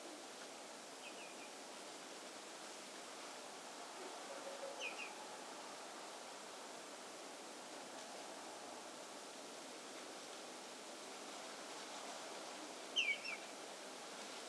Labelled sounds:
Common Greenshank (Tringa nebularia)
- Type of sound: call, flight call, nocturnal flight call
- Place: Knott End-on-Sea, Fylde, Lancashire, England, United Kingdom
- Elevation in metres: 0
- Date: 2018-08-26 02:52